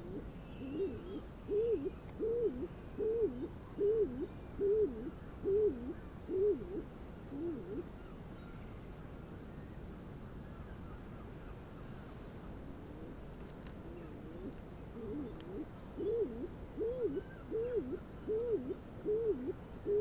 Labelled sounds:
Stock Dove (Columba oenas)
- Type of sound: call